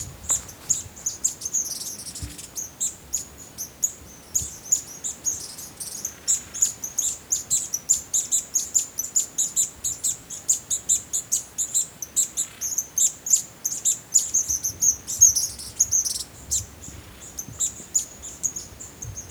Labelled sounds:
Green-crowned Plovercrest (Stephanoxis lalandi)
- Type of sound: song
- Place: Estrada Caminho do Inperador (Rebio Tinguá), Duque de Caxias, Rio de Janeiro, Brazil
- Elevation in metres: 900
- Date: 2021-07-13 12:15
- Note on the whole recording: 4 birds in lek